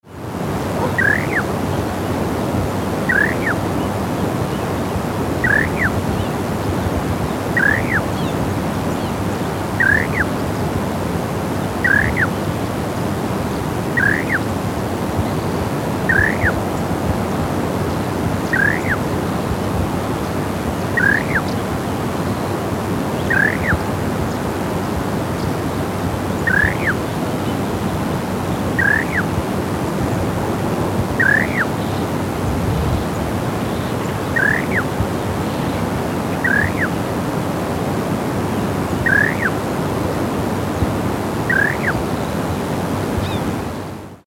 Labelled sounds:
Black-winged Ground Dove (Metriopelia melanoptera)
- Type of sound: song
- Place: Arequipa: upper Chuquibamba area, Peru
- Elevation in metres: 3600
- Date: 1987-05-08
- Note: Varied scrub. Ref.: NK 1987 1A no. 15